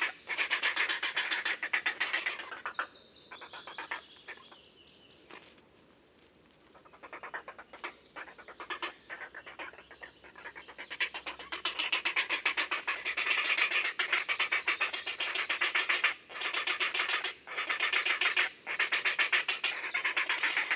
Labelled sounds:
Grey Heron (Ardea cinerea)